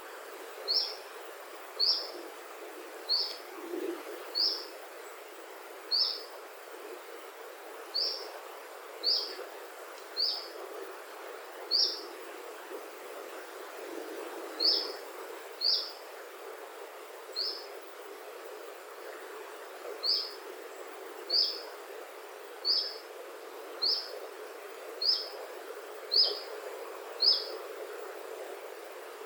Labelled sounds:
Common Chiffchaff (Phylloscopus collybita)
- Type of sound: call